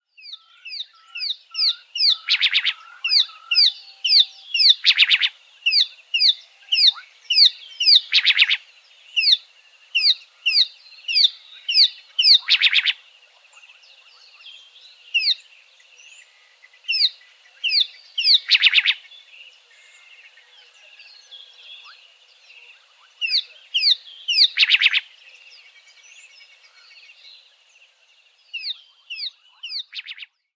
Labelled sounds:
Rattling Cisticola (Cisticola chiniana)
- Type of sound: Bubbling Kasina frog
- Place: City of Matlosana (near Klerksdorp), Southern DC, North West, South Africa
- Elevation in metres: 1400
- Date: 2021-01-20 06:00